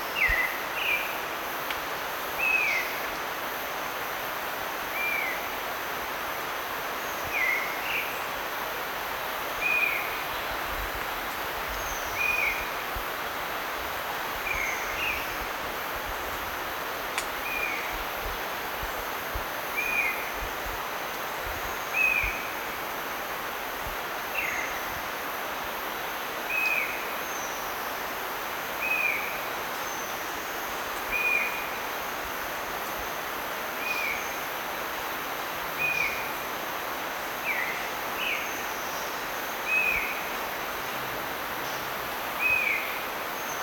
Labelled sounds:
White-chested Alethe (Chamaetylas fuelleborni)
- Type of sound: call